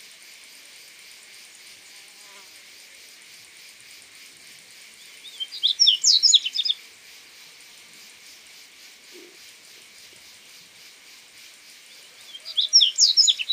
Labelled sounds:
Yellow-bellied Seedeater (Sporophila nigricollis)
- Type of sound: song